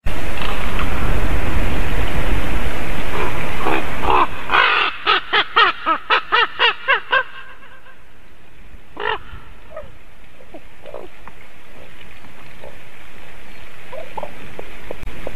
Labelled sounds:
Northern Raven (Corvus corax)
- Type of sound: call, song
- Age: juvenile
- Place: Vecpils pagasts, Durbe Municipality, Latvia
- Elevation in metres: 70
- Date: 2017-12-30 14:08
- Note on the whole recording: The recording has not been manipulated in any way. Habitat is a mixed forest of coniferous and broadleaved trees with some wetland. The recording was made with a nest camera set up at a white-tailed eagle's nest on top of a 25 m-tall spruce. The raven landed first on a branch on the side of the nest. The inside of the raven's mouth was red. He sang on the branch and then on the nest while he was picking up nest materials and dropping them (playing with them). Then he flew to a nearby tree, still singing and calling. The weather was sunny and apparently warm (no snow)